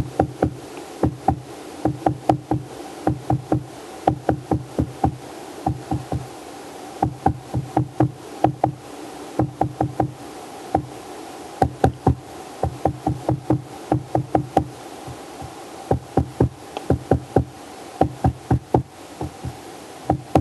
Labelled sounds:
Black Woodpecker (Dryocopus martius)
- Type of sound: drumming